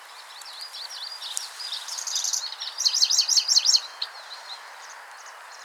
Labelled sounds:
Pallas's Grasshopper Warbler (Helopsaltes certhiola)
- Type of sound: song
- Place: Parfenovka, Irkutsky District, Irkutskaya oblast', Russian Federation
- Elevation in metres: 420
- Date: 2019-06-17 05:00